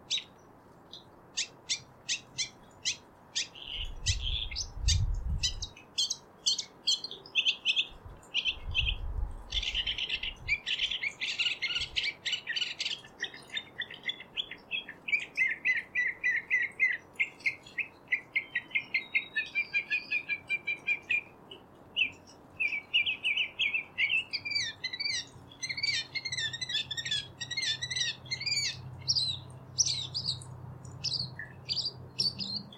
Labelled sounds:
Northern Mockingbird (Mimus polyglottos)
- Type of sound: song